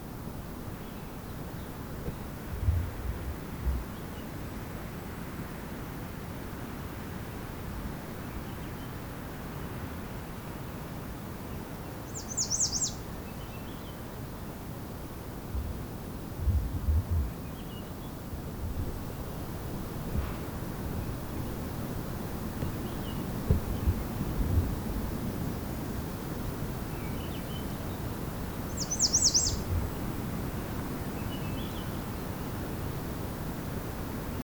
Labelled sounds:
American Redstart (Setophaga ruticilla)
- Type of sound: song